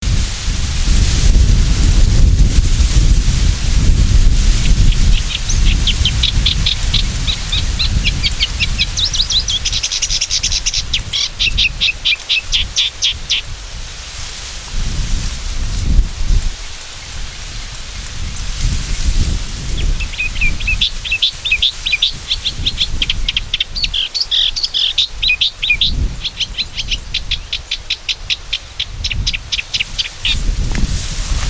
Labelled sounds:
African Reed Warbler (Acrocephalus baeticatus)
- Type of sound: call
- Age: adult
- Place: Rietfontein, near Rietriver, south of BFN, Free State, South Africa
- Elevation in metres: 1400
- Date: 2020-11-01 10:00